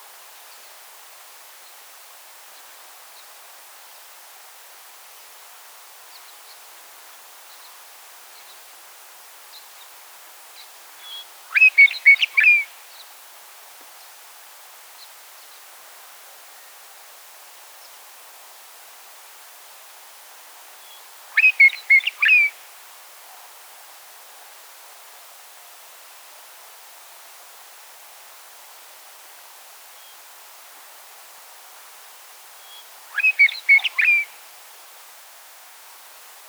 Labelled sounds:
Western Meadowlark (Sturnella neglecta)